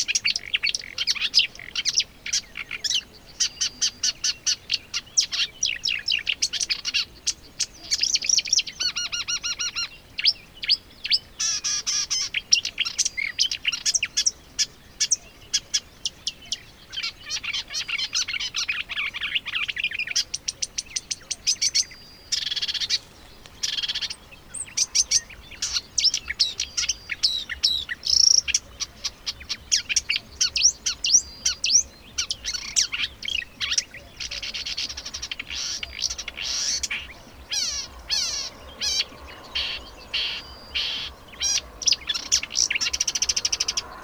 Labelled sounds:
Marsh Warbler (Acrocephalus palustris)
- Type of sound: song